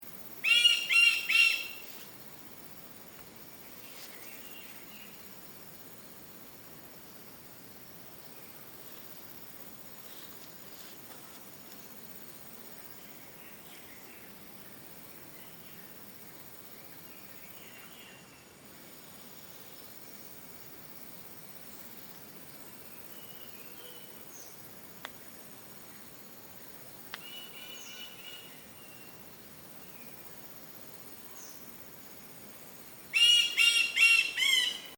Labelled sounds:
Rufous Woodpecker (Micropternus brachyurus)
- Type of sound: call
- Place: Doddathota, Dakshina Kannada, Karnataka, India
- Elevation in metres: 160
- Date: 2013-09-09 10:00